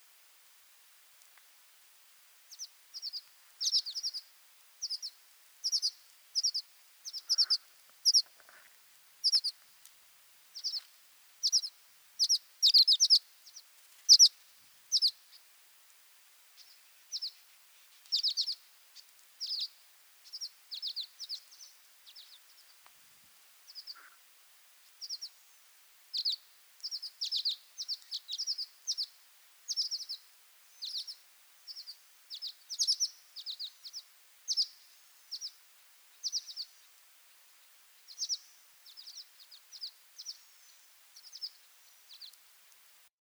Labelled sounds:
Violet-green Swallow (Tachycineta thalassina)
- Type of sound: call